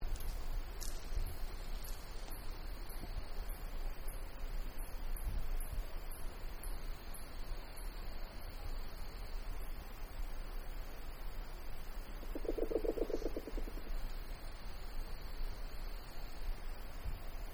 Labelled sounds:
Tawny-browed Owl (Pulsatrix koeniswaldiana)
- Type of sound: call
- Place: Campestre da Serra, Rio Grande do Sul, Brazil
- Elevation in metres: 650
- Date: 2018-04-18 22:30